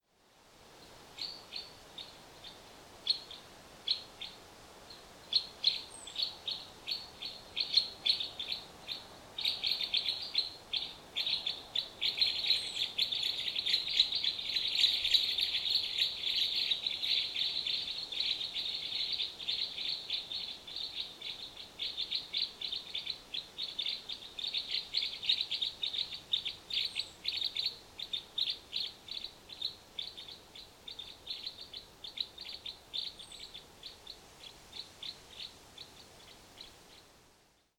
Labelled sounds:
Red Crossbill (Loxia curvirostra)
- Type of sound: flight call
- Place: Degersjön, Umeå Municipality, Västerbottens län, Sweden
- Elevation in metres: 50
- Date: 2020-07-31 08:00